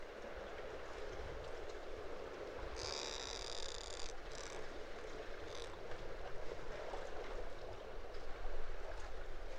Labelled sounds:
Razorbill (Alca torda)
- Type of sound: call
- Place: Wicklow, County Wicklow, Ireland
- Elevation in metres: 0
- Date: 2022-05-03 1:09